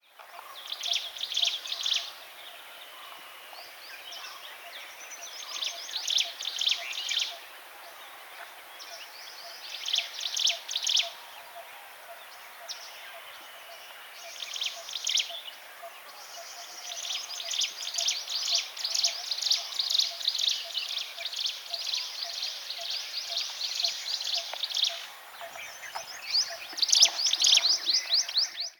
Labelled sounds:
Jungle Prinia (Prinia sylvatica)
- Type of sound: call
- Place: Agali, Palakkad, Kerala, India
- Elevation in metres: 550
- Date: 2018-02-23 07:30